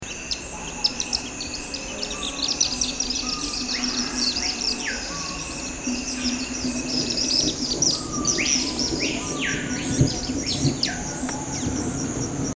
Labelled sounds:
Short-tailed Swift (Chaetura brachyura)
- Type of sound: flight call
- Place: Humaitá, Amazonas, Brazil
- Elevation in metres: 50
- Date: 2018-07-28 09:30